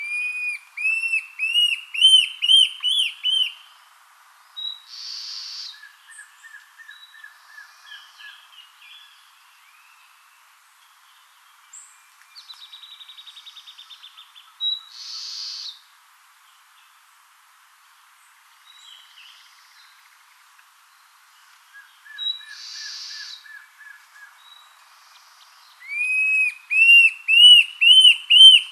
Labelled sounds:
Tufted Antshrike (Mackenziaena severa)
- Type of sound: song
- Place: Itatiaia National Park - Três Picos trail, Brazil
- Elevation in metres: 2300
- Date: 2016-08-28 08:00